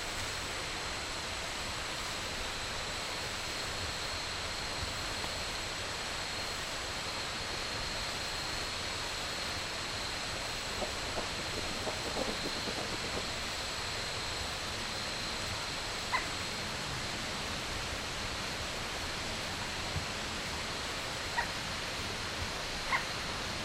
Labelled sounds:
Pompadour Cotinga (Xipholena punicea)